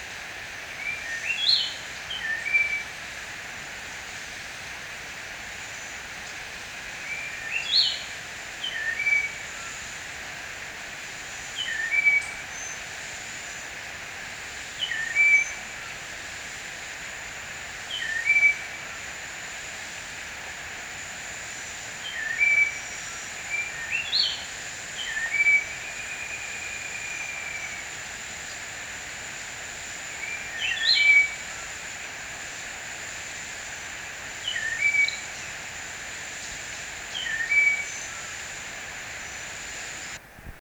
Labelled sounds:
White-breasted Wood Wren (Henicorhina leucosticta)
- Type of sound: song